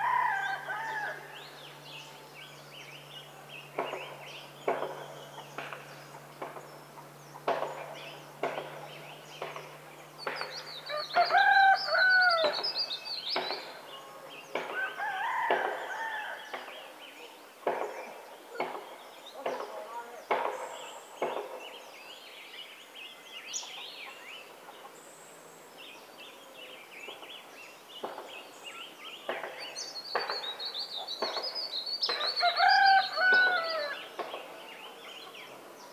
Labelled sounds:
Verditer Flycatcher (Eumyias thalassinus)
- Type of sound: song